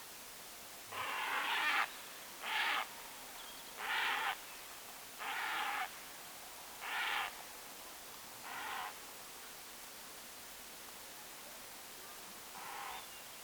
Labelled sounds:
Grey Heron (Ardea cinerea)
- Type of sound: call, nocturnal flight call
- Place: La Chaumusse, Jura, Bourgogne-Franche-Comté, France
- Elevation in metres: 800
- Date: 2021-04-25 01:00